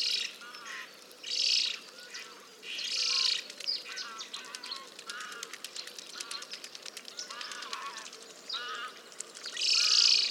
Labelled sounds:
Eurasian Spoonbill (Platalea leucorodia)
- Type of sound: call